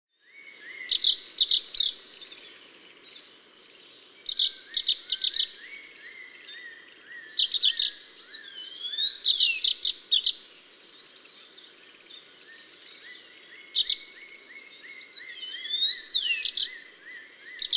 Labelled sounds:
Black-capped White-eye (Zosterops atricapilla)
- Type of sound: song
- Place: Mount Kinabalu lower slopes, Sabah, Borneo, Malaysia
- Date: 2017-02-05 06:00